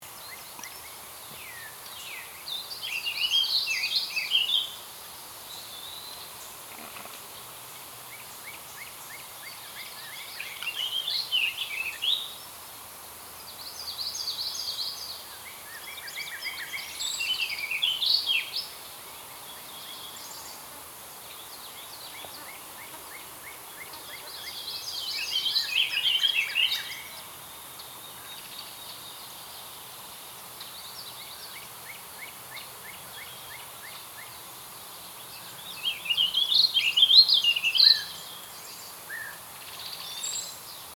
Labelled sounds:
Warbling Vireo (Vireo gilvus)
- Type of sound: song
- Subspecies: gilvus
- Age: adult
- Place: Tama (near Burlington), Des Moines, Iowa, United States
- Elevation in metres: 220
- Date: 2022-07-24 09:30
- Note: About 15m away in deciduous forest near pond